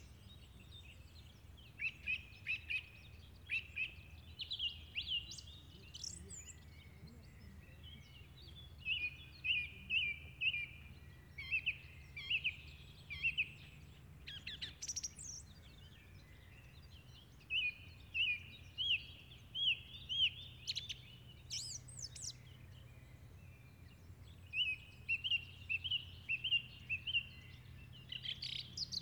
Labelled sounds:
Song Thrush (Turdus philomelos)
- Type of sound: song